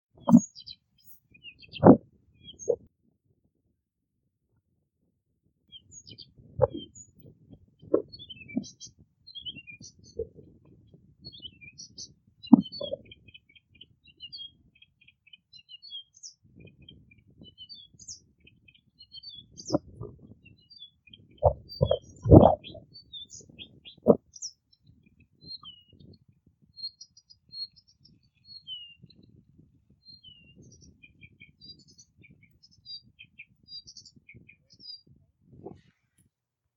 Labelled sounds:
Blyth's Reed Warbler (Acrocephalus dumetorum)
- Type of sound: song
- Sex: male
- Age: adult
- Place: Nyköping--Krokodilkärret, Sweden
- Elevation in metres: 1
- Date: 2022-06-01 17:20